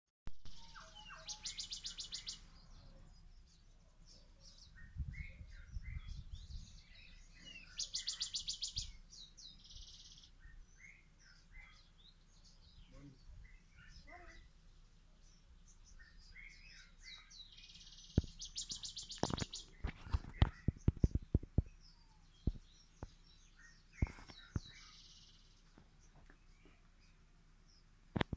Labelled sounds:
Cinnamon Bracken Warbler (Bradypterus cinnamomeus)
- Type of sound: song
- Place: Bufumbira, Kisoro, Western Region, Uganda
- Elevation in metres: 2300
- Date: 2019-04-25 05:54
- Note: Habitat: edge of secondary forest and of agricultural land, with few habitations